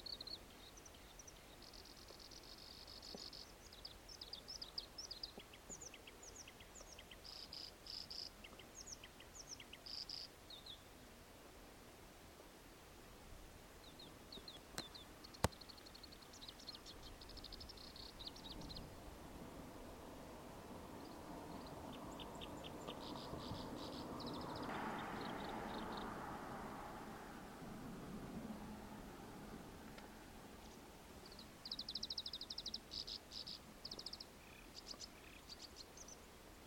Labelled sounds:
Black-browed Reed Warbler (Acrocephalus bistrigiceps)
- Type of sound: song